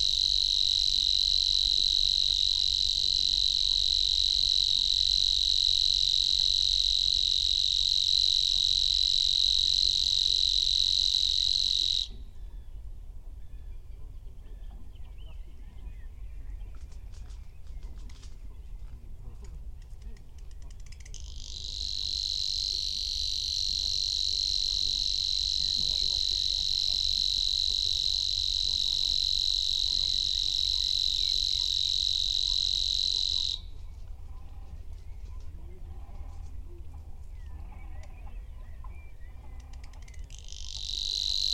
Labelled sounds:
Savi's Warbler (Locustella luscinioides)
- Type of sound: song